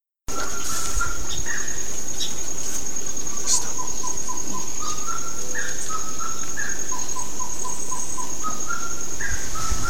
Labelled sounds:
Grey-cowled Wood Rail (Aramides cajaneus)
- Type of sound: song
- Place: Corcovado National Park, Puntarenas, Costa Rica
- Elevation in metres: 0
- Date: 2012-04-18 10:00
- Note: I was told that this is the song of the grey-headed chachalaca, but is it?